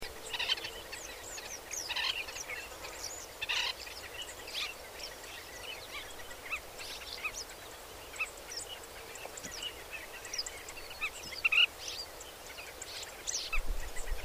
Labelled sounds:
Oriental Pratincole (Glareola maldivarum)
- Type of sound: call, flight call
- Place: Xingang Township, Chiayi County, Taiwan
- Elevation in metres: 10
- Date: 2013-04-24 07:10
- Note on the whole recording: The soft calls (x3) between 0:00 to 0:04 were given by a courting pair bowing towards each other, probabaly a courting call; later on a 1-noted call started at 0:06 turned into it's typical trembling flight call 0:16, and eventually flew over my head 0:34